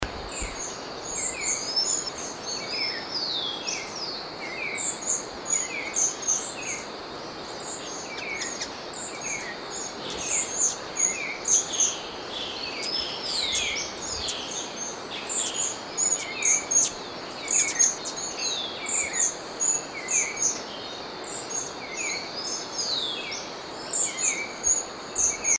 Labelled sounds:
Scaly-breasted Hummingbird (Phaeochroa cuvierii)
- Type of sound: song
- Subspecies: maculicauda
- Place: El Pelicano Lodge, Perez Zeledon, Costa Rica
- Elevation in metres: 1200
- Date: 2012-07-07